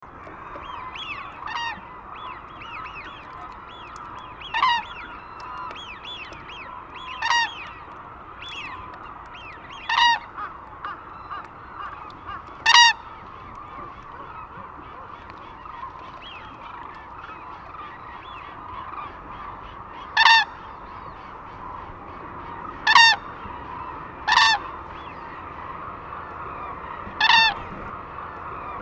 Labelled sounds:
White-naped Crane (Antigone vipio)
- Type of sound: call
- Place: Arasaki Crane Center, Kagoshima Prefecture, Japan
- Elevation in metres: 0
- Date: 2013-12-21 07:00
- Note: natural vocalizations; calls from a single bird flying over. These calls were more di-syllabic than others I heard from this species